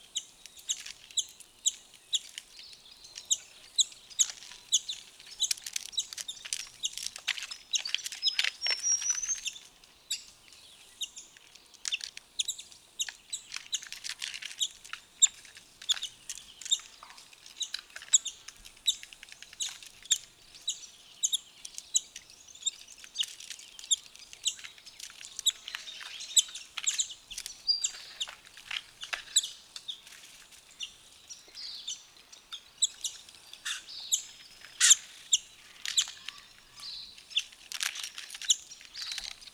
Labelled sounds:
Strong-billed Honeyeater (Melithreptus validirostris)
- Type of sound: call